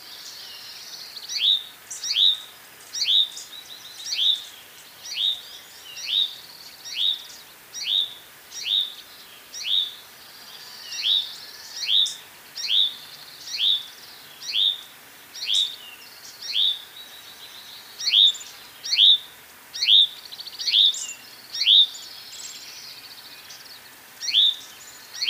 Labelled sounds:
Hutton's Vireo (Vireo huttoni)
- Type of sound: song